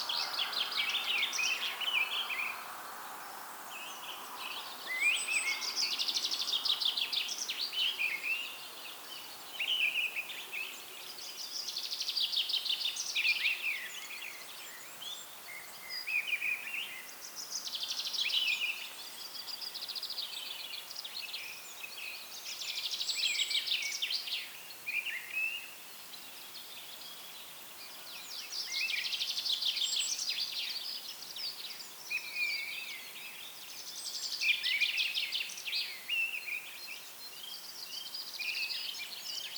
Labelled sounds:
Mistle Thrush (Turdus viscivorus)
- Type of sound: song